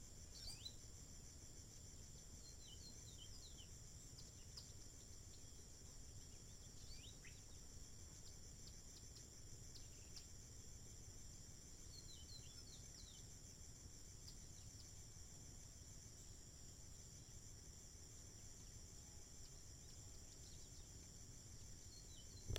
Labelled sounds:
Olive-backed Sunbird (Cinnyris jugularis)
- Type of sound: call